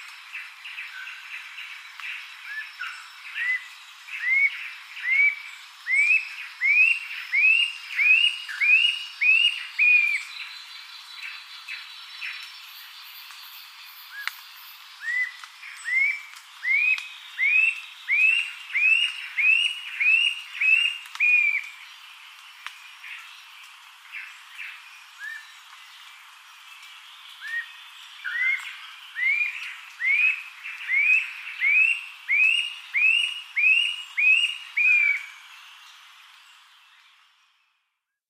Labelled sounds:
Grey-hooded Attila (Attila rufus)
- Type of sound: song